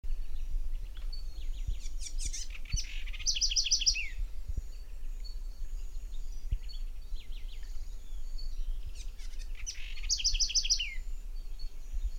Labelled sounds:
House Wren (Troglodytes aedon)
- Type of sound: song
- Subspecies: musculus
- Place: Presidente Figueiredo, Amazonas, Brazil
- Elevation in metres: 40
- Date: 2010-09-30 08:30